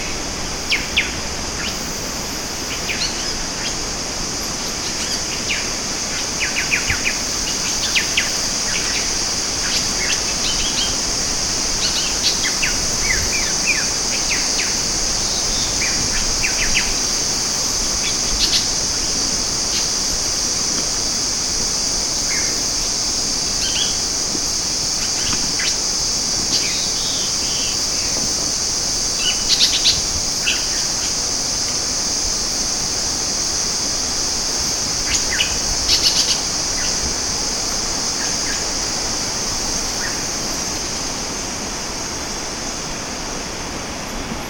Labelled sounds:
Golden Monarch (Carterornis chrysomela)
- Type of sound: call, song
- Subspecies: chrysomela
- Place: Lakamala, Limbin Rd., New Ireland Province, Papua New Guinea
- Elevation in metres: 950
- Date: 2014-02-14 15:00